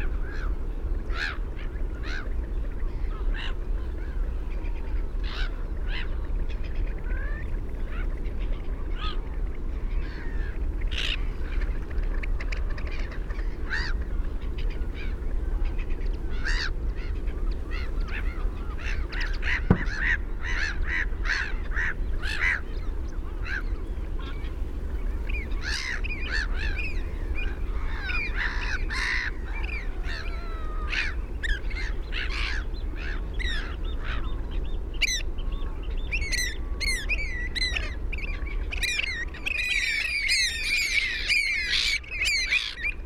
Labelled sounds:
Black-headed Gull (Chroicocephalus ridibundus)